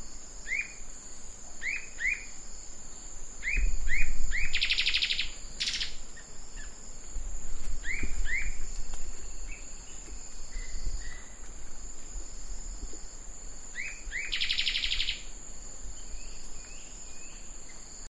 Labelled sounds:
Bluish-slate Antshrike (Thamnomanes schistogynus)
- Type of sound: call